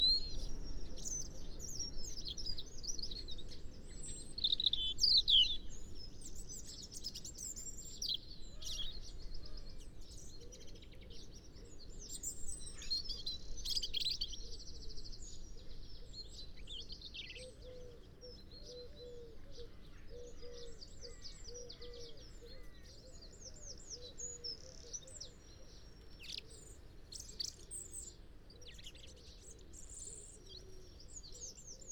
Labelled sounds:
European Robin (Erithacus rubecula)
- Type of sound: song
- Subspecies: melophilus
- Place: Ryedale District (near Helperthorpe), North Yorkshire, England, United Kingdom
- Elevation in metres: 80
- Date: 2018-03-20 05:39